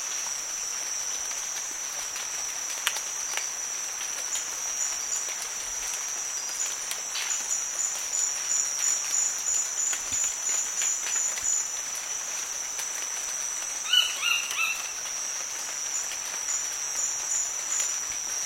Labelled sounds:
Buff-throated Foliage-gleaner (Automolus ochrolaemus)
- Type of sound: song